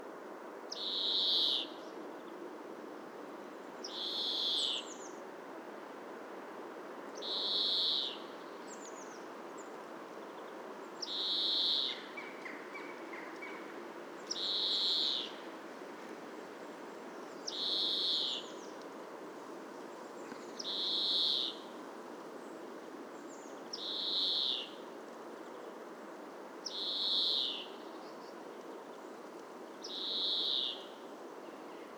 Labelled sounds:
European Greenfinch (Chloris chloris)
- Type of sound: song
- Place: Baggböle, Umeå, Västerbottens län, Sweden
- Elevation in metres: 10
- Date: 2018-03-19 07:30